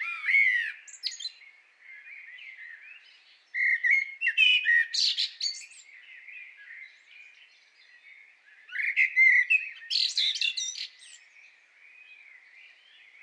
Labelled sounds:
Common Blackbird (Turdus merula)
- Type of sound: song